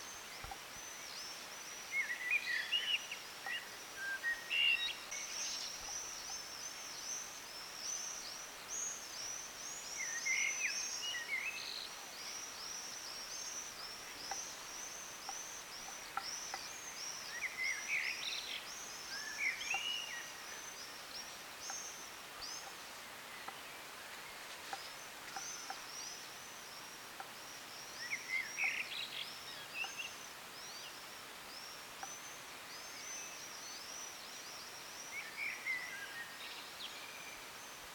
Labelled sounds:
Common Swift (Apus apus)